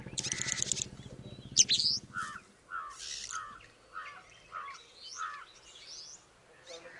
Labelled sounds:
Dusky Crag Martin (Ptyonoprogne concolor)
- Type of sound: flight call
- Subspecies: concolor
- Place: Lonavala, Pune, Maharashtra, India
- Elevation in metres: 600
- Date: 2016-05-28 09:00
- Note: Habitat: Grassy lake shore. Filtered some wind noise